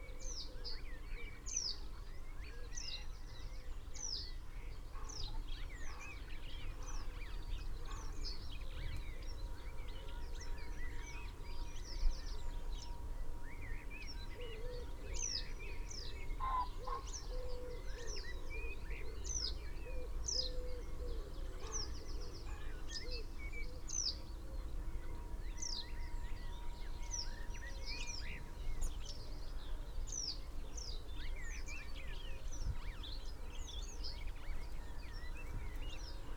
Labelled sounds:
Western Yellow Wagtail (Motacilla flava)